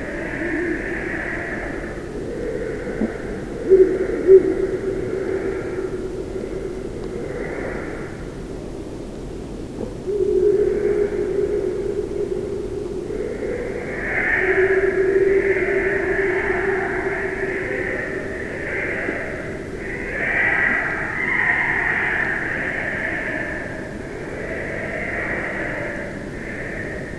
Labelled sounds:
Ural Owl (Strix uralensis)